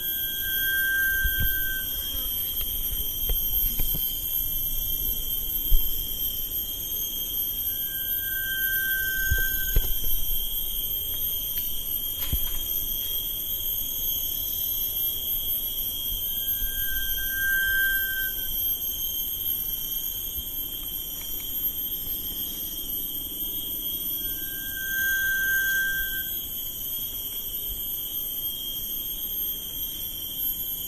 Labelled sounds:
Rail-babbler (Eupetes macrocerus)